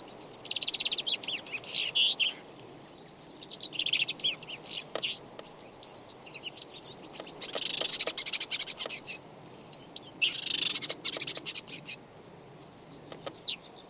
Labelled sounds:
Red-backed Shrike (Lanius collurio)